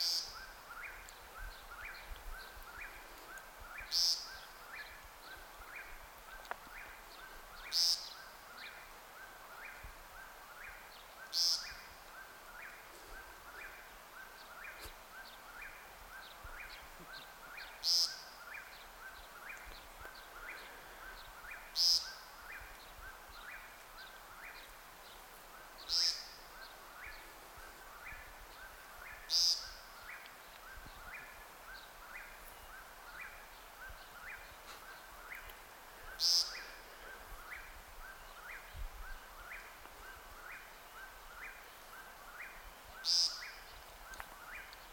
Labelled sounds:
American Woodcock (Scolopax minor)